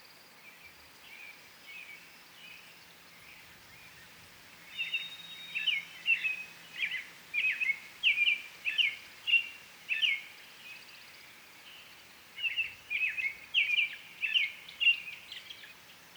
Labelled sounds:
American Robin (Turdus migratorius)
- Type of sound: song